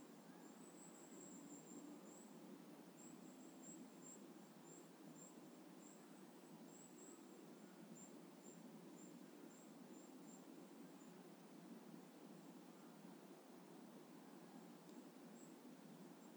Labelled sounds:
Goldcrest (Regulus regulus)
- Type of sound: call